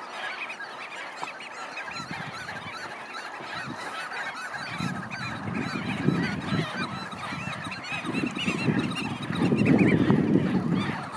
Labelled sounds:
Fluttering Shearwater (Puffinus gavia)
- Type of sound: call